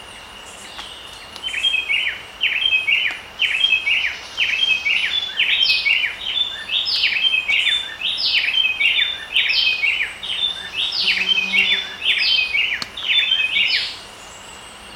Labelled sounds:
Grey-breasted Wood Wren (Henicorhina leucophrys)
- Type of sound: song
- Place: Gambita, Santander, Colombia
- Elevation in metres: 2400
- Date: 2019-02-09 06:00